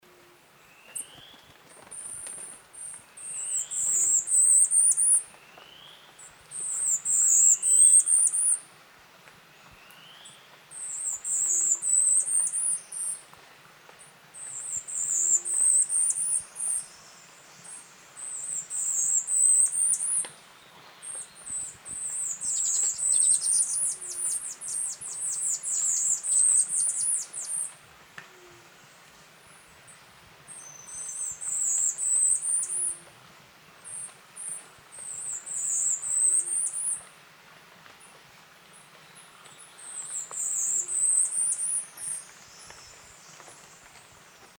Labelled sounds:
Tanager Finch (Oreothraupis arremonops)
- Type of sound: duet, song
- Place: Tandayapa Pass, Pichincha, Ecuador
- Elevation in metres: 2300
- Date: 2008-11-10 07:27
- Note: Given by a pair moving through the understory together. One bird gives the high lispy series; the other gives the rising, brassy chattered notes during one song phrase